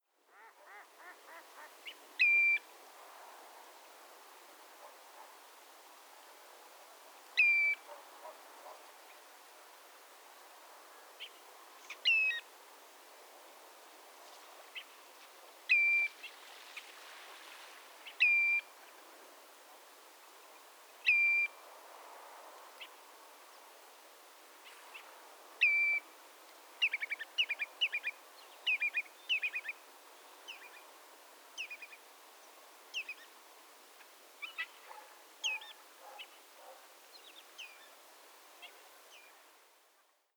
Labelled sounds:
Common Redshank (Tringa totanus)
- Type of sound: call, flight call
- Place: Gmina Rydzyna (near Dąbcze), leszczyński, wielkopolskie, Poland
- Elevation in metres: 90
- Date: 2020-08-14 18:50
- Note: Water reservoir, high pass filter 1500 Hz 6 dB, ZOOM H1n